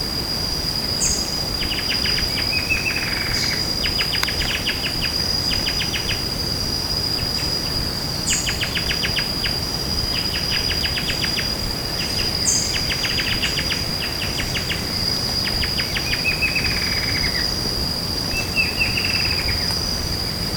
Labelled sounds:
Rufous-margined Antwren (Herpsilochmus rufimarginatus)